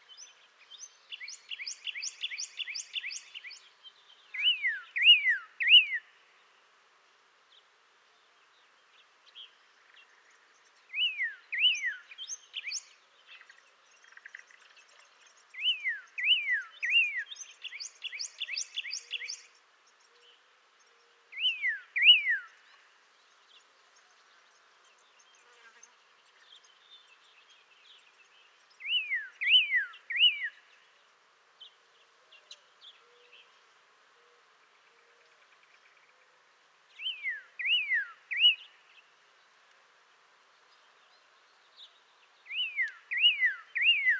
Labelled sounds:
Pyrrhuloxia (Cardinalis sinuatus)
- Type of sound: song